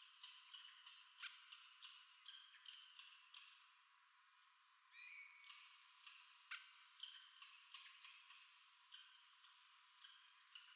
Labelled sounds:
Cooper's Hawk (Accipiter cooperii)